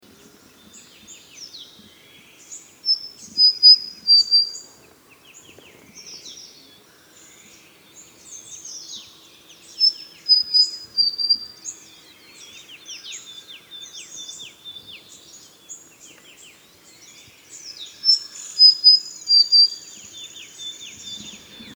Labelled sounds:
Large-billed Leaf Warbler (Phylloscopus magnirostris)
- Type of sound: call, song
- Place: Eaglenest Pass, Eaglenest WLS, Arunachal Pradesh, India
- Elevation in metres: 2800
- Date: 2019-04-24 08:00